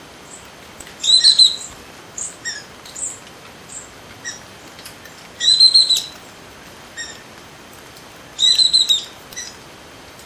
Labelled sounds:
Serra do Mar Tyrannulet (Phylloscartes difficilis)
- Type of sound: song
- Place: Sede Ornithos, Morretes, Paraná, Brazil
- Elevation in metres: 20
- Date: 2019-04-17 8:26